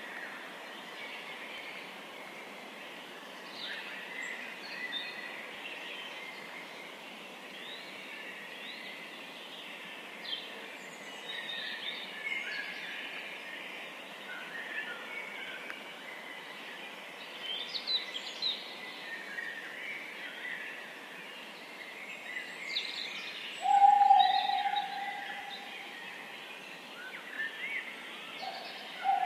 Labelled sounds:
Tawny Owl (Strix aluco)
- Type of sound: song